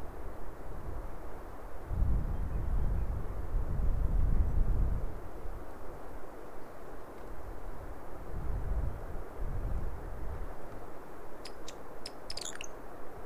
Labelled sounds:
Hudson's Black Tyrant (Knipolegus hudsoni)
- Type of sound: song